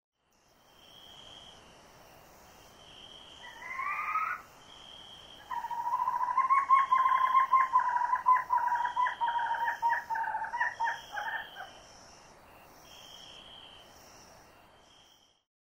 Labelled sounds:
Tropical Screech Owl (Megascops choliba)
- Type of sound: call, sporadic call
- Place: Alrededores puente ondulante (El Cocuyo), Punta del Este, Maldonado, Uruguay
- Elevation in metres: 12
- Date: 2005-02-18